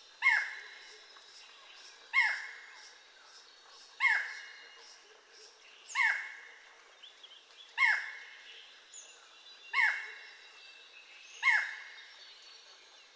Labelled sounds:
Barred Forest Falcon (Micrastur ruficollis)
- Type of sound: song